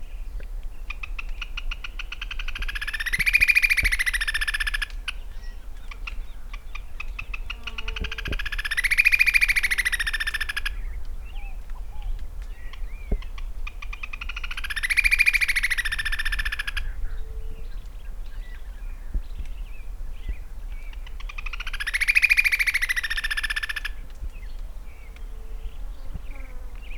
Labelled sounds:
Great Xenops (Megaxenops parnaguae)
- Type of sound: alarm call, call
- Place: Manoel Vitorino, State of Bahia, Brazil
- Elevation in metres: 700
- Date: 2020-02-03 08:30